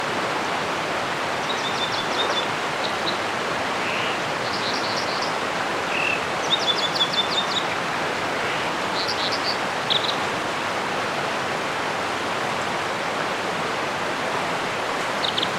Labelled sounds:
American Dipper (Cinclus mexicanus)
- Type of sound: call, song
- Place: West Fork of the San Gabriel River, San Gabriel Mountains, Los Angeles County, California, United States
- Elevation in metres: 550
- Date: 2018-01-21 17:11
- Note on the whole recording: American dipper calls and song recorded at mile 4.75 on the West Fork of the San Gabriel River at sunset. There's loud background noise from the river. Recorded at a distance of about 10 meters. Equipment: Sony PCM-M10 and a Sennheiser ME67. Edits: trimmed and normalized to -3 dB, which reduced the volume